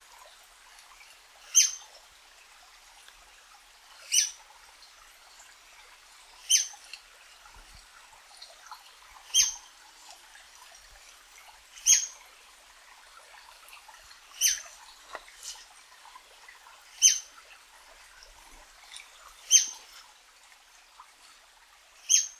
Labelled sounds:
Russet-winged Spadebill (Platyrinchus leucoryphus)
- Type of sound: call
- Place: Joinville, Santa Catarina, Brazil
- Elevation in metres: 50
- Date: 2016-10-03 10:03